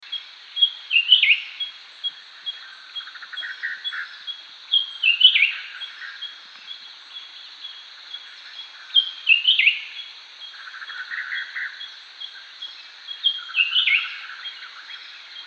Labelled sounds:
Kretschmer's Longbill (Macrosphenus kretschmeri)
- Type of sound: song
- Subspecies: kretschmeri
- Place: Amani Mountain Reserve, Tanga, Tanzania
- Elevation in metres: 1100
- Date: 2017-10-16 10:16